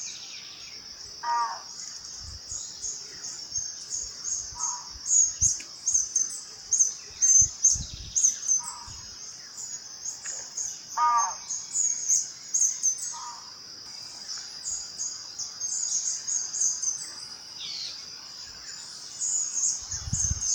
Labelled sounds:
Rufous-tailed Hummingbird (Amazilia tzacatl)
- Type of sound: song